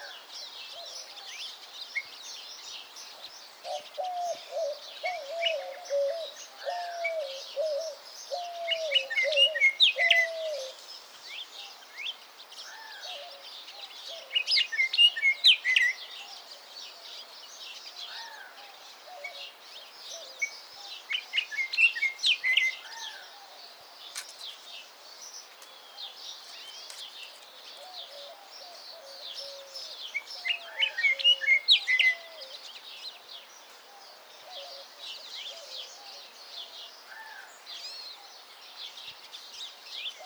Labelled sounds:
Scott's Oriole (Icterus parisorum)
- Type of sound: song